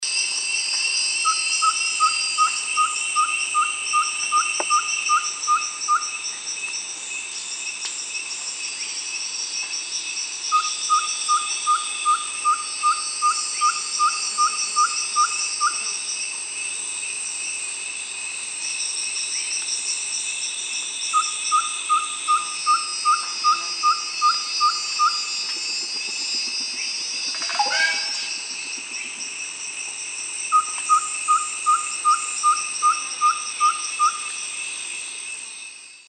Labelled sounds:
Ferruginous Pygmy Owl (Glaucidium brasilianum)
- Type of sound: Song
- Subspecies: ucayalae
- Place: Reserva Extrativista Alto Juruá. Lago Acuriá, Brazil
- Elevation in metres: 225
- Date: 1999-09-24 09:12